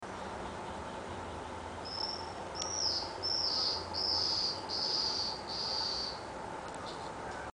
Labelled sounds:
Scaled Antbird (Drymophila squamata)
- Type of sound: song
- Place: Garuva, Santa Catarina, Brazil
- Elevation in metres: 350
- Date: 2010-06-08 7:10